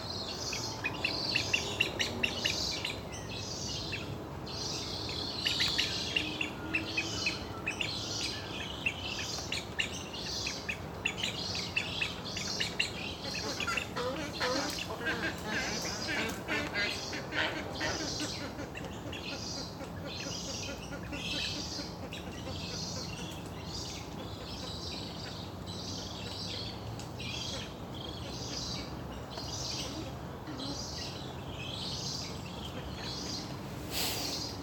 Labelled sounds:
Australian White Ibis (Threskiornis molucca)